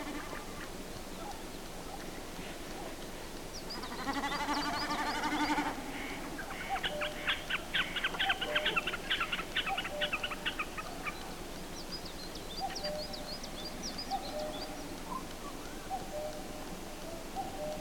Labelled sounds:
Common Snipe (Gallinago gallinago)